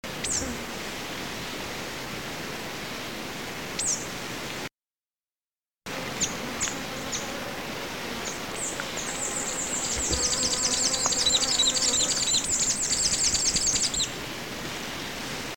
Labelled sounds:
Burnished-buff Tanager (Stilpnia cayana)
- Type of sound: Calls. Song
- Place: Bolivia Huanchaca 1, Noel Kempff Mercado NP (Santa Cruz)., Bolivia
- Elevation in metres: 500